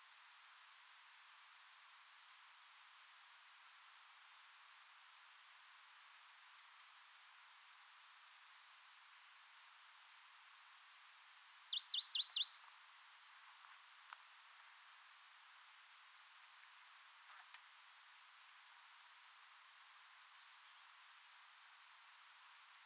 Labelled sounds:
Dusky Warbler (Phylloscopus fuscatus)
- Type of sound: song